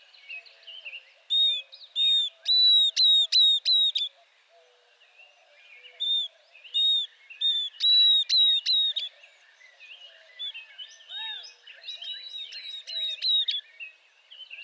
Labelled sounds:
Northern Beardless Tyrannulet (Camptostoma imberbe)
- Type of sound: dawn song